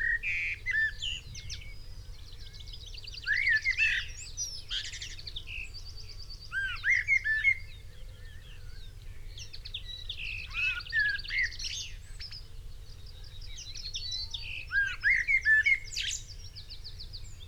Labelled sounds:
Common Blackbird (Turdus merula)